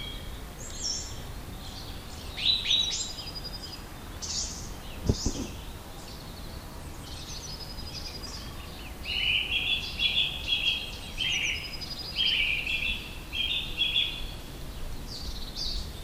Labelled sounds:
Song Thrush (Turdus philomelos)
- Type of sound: song